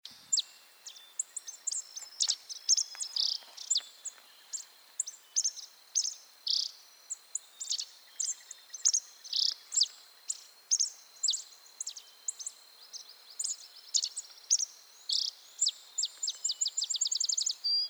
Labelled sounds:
Botteri's Sparrow (Peucaea botterii)
- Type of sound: song
- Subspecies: arizonae
- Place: Las Cienegas National Conservation Area, Arizona, United States
- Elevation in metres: 1400
- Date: 2011-08-19 07:33